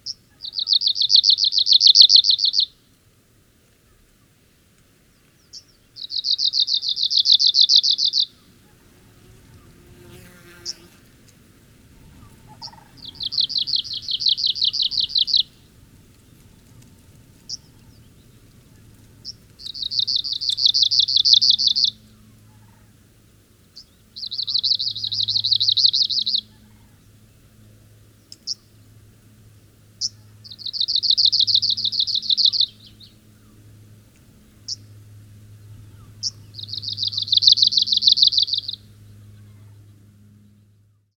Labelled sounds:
Arctic Warbler (Phylloscopus borealis)
- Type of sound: song